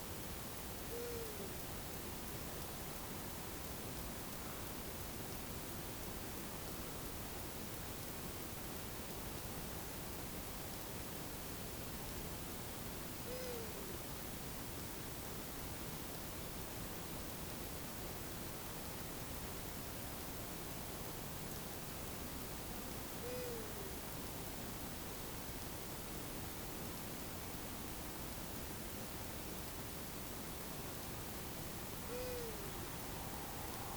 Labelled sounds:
Long-eared Owl (Asio otus)
- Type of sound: song